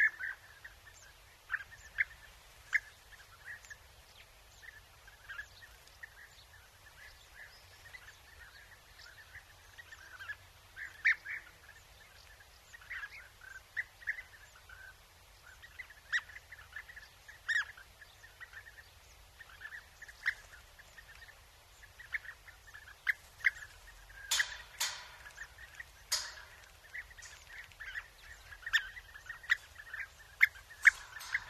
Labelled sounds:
European Bee-eater (Merops apiaster)